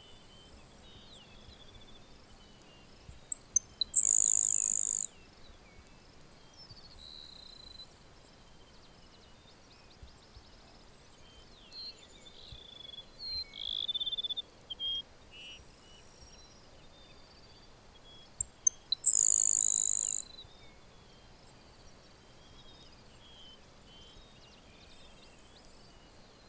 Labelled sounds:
Grasshopper Sparrow (Ammodramus savannarum)
- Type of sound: song